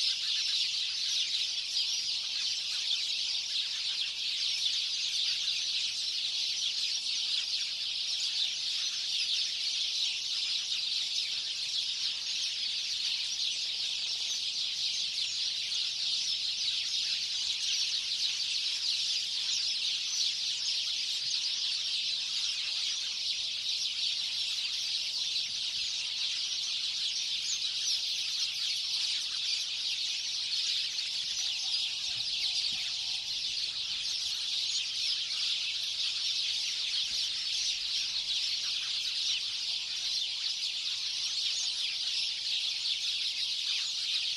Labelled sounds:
Spanish Sparrow (Passer hispaniolensis)